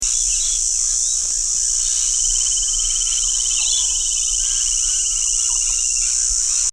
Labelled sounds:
Little Bronze Cuckoo (Chrysococcyx minutillus)
- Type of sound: song
- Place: Lakefield National Park, QLD, Australia
- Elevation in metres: 30
- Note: I believe this may be a Little Bronze-Cuckoo (Chalcites minutillus) of sorts. Taxonomy of this species confused. See Joseph et al 2011